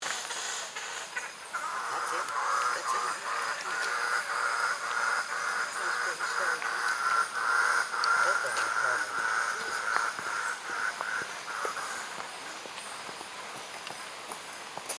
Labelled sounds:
Chestnut-bellied Cuckoo (Coccyzus pluvialis)
- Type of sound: call
- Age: adult
- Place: Fairy Hill, Portland Parish, Jamaica
- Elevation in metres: 220
- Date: 2023-02-10 14:30
- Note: About 20m away in mixed cow pasture and scattered forest patches